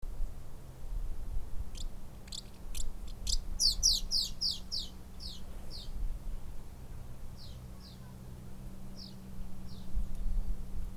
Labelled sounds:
Common House Martin (Delichon urbicum)
- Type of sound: alarm call, flight call
- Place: Lerik, Ardabil Province, Azerbaijan
- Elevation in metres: 2200
- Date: 2019-04-07 17:00